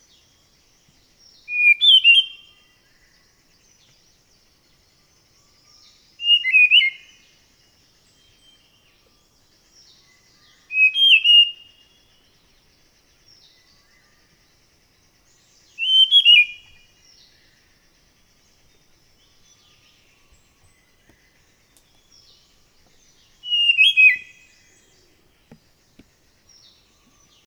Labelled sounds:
Blue-fronted Robin (Cinclidium frontale)
- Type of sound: song